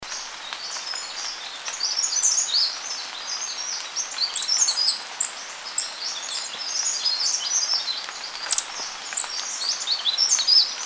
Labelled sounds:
Island Leaf Warbler (Phylloscopus poliocephalus)
- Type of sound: song
- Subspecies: becki
- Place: Chupukama Ridge Guadalcanal 1470m, Solomon Islands
- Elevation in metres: 1340
- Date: 2015-09-12 12:30